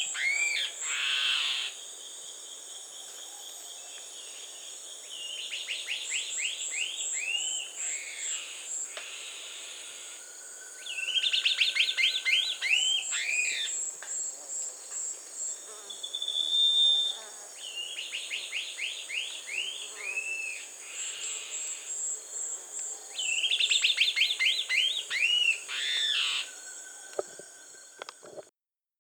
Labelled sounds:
Lunulated Antbird (Oneillornis lunulatus)
- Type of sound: song